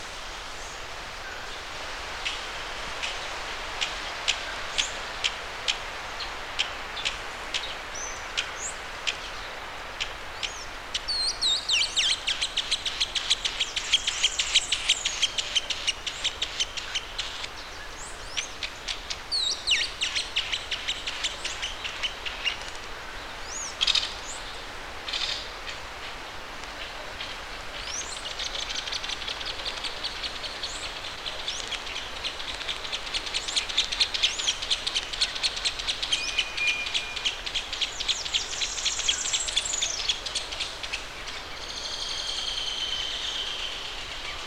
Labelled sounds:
Amazon Kingfisher (Chloroceryle amazona)
- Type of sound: song